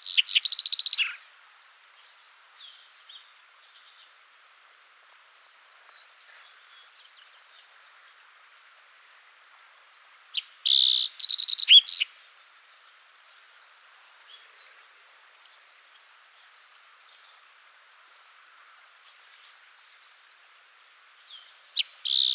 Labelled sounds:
Green-tailed Towhee (Pipilo chlorurus)
- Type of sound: song